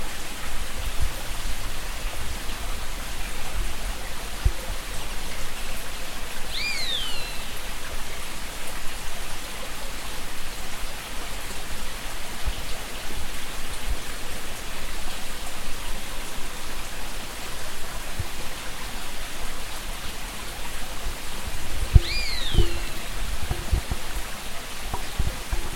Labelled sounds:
Roadside Hawk (Rupornis magnirostris)
- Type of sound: song
- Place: San Andrés de Cuerquía, Antioquia, Colombia
- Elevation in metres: 2600
- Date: 2016-04-20 07:00
- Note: Probably same individual as XC388974